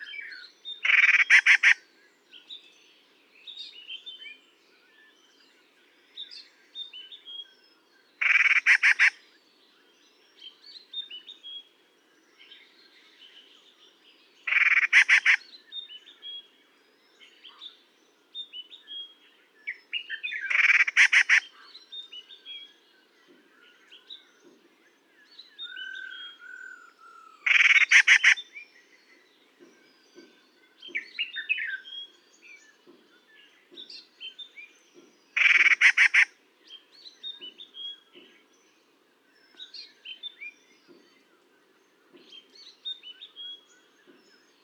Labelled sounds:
Grey Treepie (Dendrocitta formosae)
- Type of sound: call